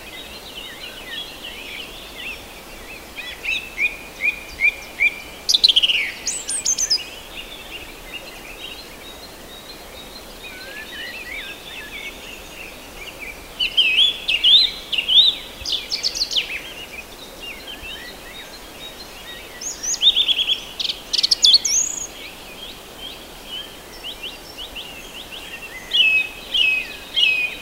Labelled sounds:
Song Thrush (Turdus philomelos)
- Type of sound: song